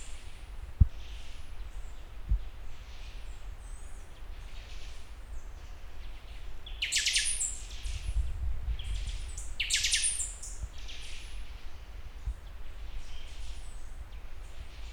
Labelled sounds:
Buffy-fronted Seedeater (Sporophila frontalis)
- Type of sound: song